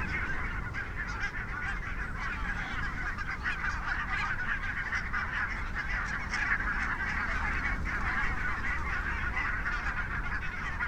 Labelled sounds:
Barnacle Goose (Branta leucopsis)